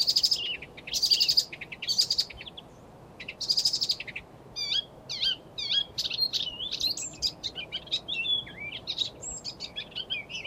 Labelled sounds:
Icterine Warbler (Hippolais icterina)
- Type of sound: song